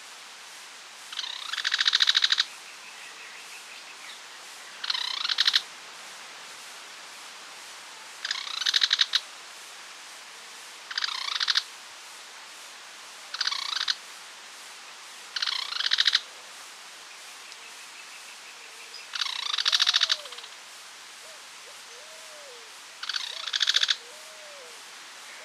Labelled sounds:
Yellow-chinned Spinetail (Certhiaxis cinnamomeus)